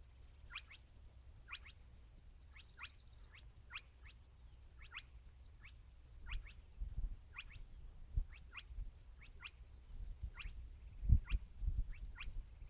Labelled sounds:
Spotted Crake (Porzana porzana)
- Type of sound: song